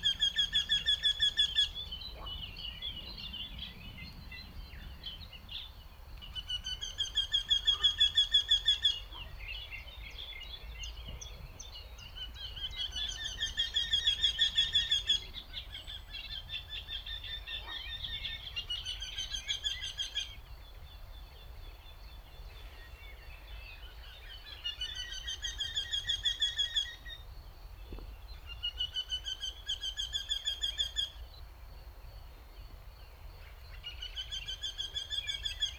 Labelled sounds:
Eurasian Wryneck (Jynx torquilla)